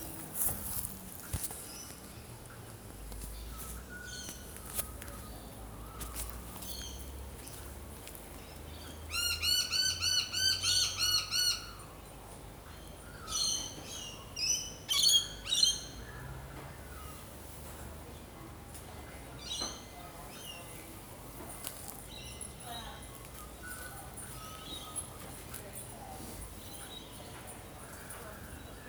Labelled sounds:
Noisy Miner (Manorina melanocephala)
- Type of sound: call